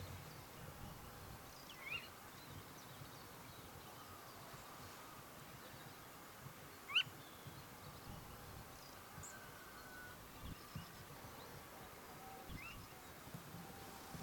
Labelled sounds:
Red Knot (Calidris canutus)
- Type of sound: flight call
- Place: Arrondissement de Château-Gontier (near Bierné-les-Villages), Mayenne, Pays de la Loire, France
- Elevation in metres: 80
- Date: 2021-09-18 08:00